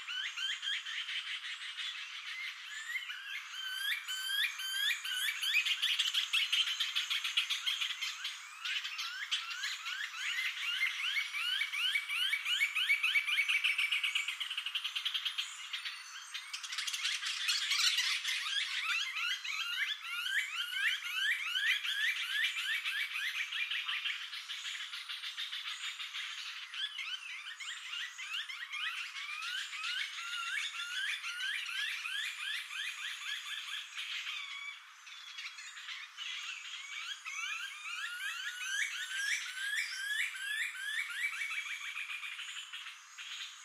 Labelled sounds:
Northern Barred Woodcreeper (Dendrocolaptes sanctithomae)
- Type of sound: song